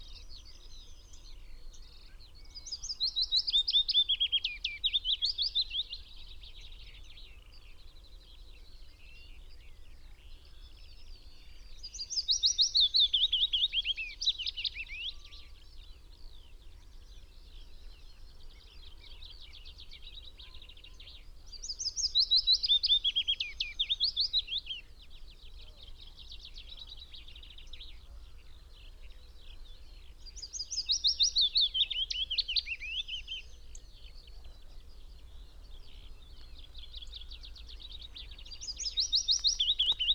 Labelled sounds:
Willow Warbler (Phylloscopus trochilus)
- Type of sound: song